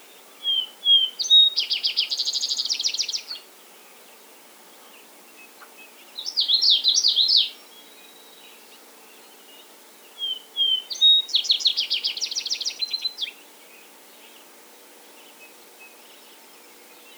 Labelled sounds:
Song Sparrow (Melospiza melodia)
- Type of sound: song